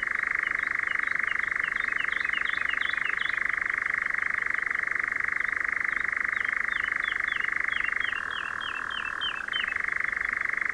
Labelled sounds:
European Nightjar (Caprimulgus europaeus)
- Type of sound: song